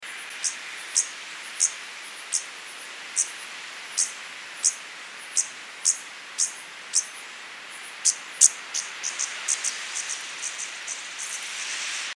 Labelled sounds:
Stripe-tailed Hummingbird (Eupherusa eximia)
- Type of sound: call
- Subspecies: egregia
- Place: Curicancha Reserve, Monteverde, Puntarenas, Costa Rica
- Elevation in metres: 1500
- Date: 2019-02-09